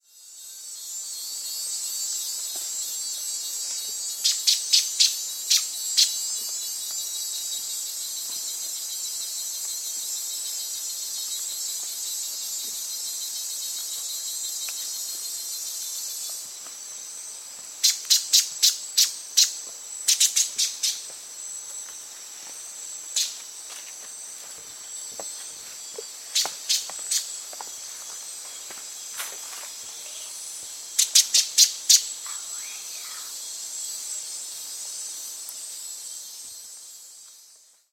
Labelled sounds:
Wedge-billed Woodcreeper (Glyphorynchus spirurus)
- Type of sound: call
- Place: Montsinéry, sentier du bagne des Annamites, French Guiana
- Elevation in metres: 20
- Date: 2019-10-05 10:30